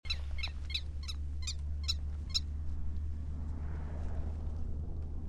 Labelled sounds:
Andean Lapwing (Vanellus resplendens)
- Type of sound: call
- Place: Jauja, Junín, Peru
- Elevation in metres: 4500
- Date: 2016-08-02 08:00